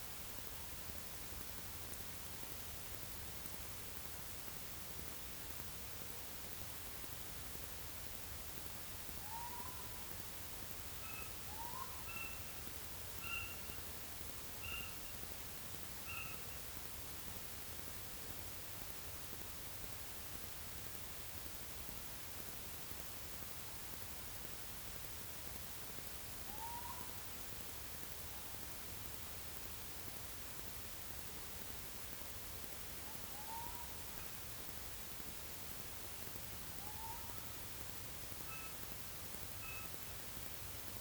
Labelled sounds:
Little Owl (Athene noctua)
- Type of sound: call